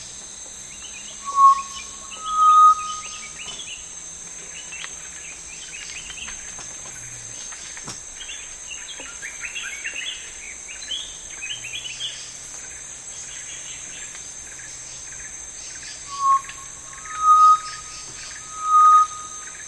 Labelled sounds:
Bornean Black Magpie (Platysmurus aterrimus)
- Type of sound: song
- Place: Menanggol tributary, Lower Kinabatangan River, Sabah, Borneo, Malaysia
- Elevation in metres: 10
- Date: 2013-08-21 08:00